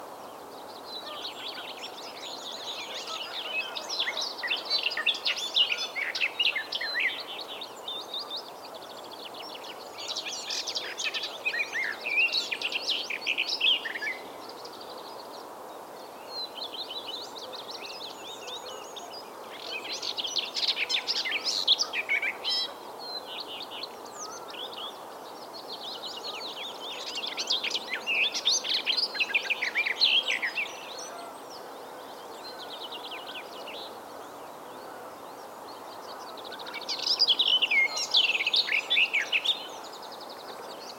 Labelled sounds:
Garden Warbler (Sylvia borin)
- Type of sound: song
- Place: Kalmthout, Antwerpen, Vlaanderen, Belgium
- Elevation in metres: 20
- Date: 2021-04-29 00:00